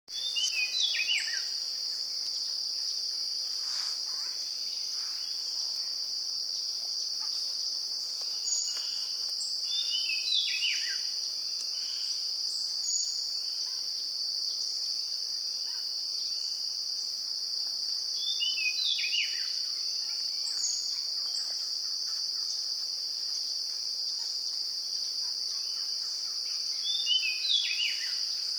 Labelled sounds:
Spot-breasted Wren (Pheugopedius maculipectus)
- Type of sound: song
- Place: Parque Eco-Arqueológico Los Naranjos, Santa Cruz de Yojoa, Cortés, Honduras
- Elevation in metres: 650
- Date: 2015-02-08 09:30